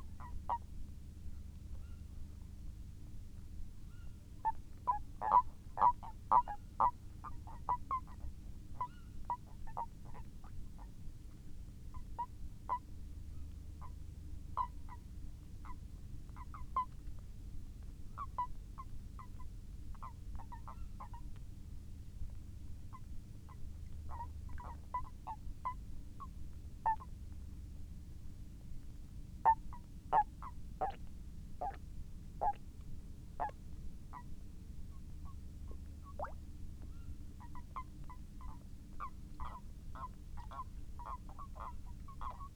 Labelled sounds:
Common Toad (Bufo bufo)
- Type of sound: advertisement call